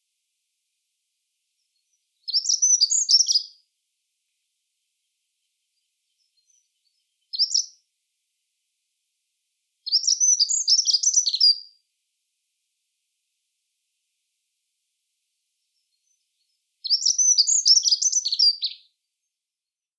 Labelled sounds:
Dunnock (Prunella modularis)
- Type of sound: song